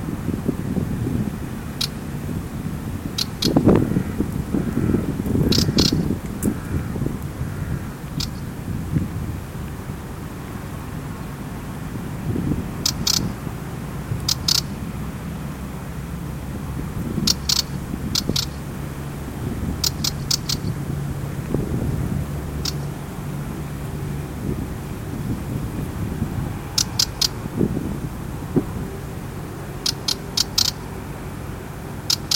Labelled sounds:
Masked Shrike (Lanius nubicus)
- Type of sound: alarm call